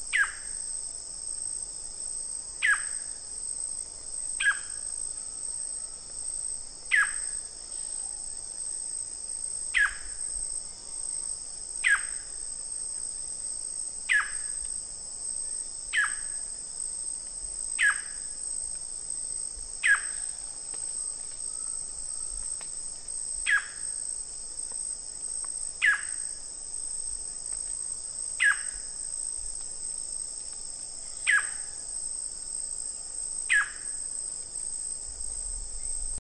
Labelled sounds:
Goeldi's Antbird (Percnostola goeldii)
- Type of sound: call